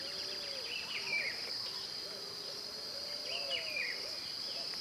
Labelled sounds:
Rufous-browed Peppershrike (Cyclarhis gujanensis)
- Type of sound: song
- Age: adult
- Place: Condomínio Mansões do Araguaia - Nova Crixás, Goiás, Brazil
- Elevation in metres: 240
- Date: 2023-10-14 6:14
- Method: in the hand